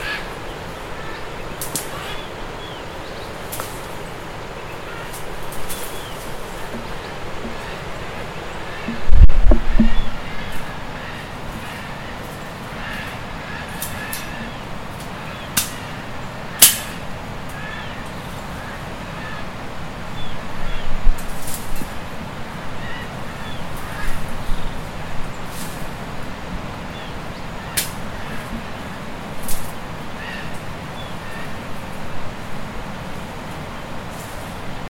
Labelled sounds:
Military Macaw (Ara militaris)
- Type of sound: song